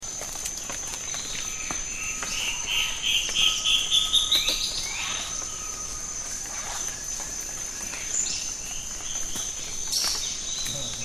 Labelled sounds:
Dusky-throated Antshrike (Thamnomanes ardesiacus)
- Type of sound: song
- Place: Orellana, Ecuador
- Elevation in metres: 240
- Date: 2012-12-21 07:30